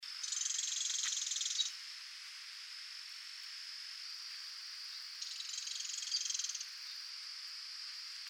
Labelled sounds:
Belding's Yellowthroat (Geothlypis beldingi)
- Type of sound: call
- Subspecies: beldingi
- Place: Oasis Punta San Pedro, Baja California Sur, Mexico
- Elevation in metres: 20
- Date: 2019-02-20 11:31
- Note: interval shortened at 0:04; RPB